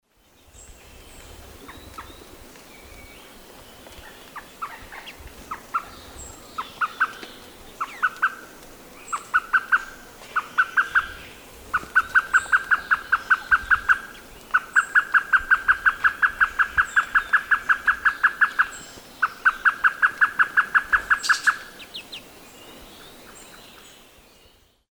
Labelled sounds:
Blackish Tapaculo (Scytalopus latrans)
- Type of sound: song
- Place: Napo: 'Cabañas San Isidro', 1-2 km SW Cosanga, Ecuador
- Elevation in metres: 2050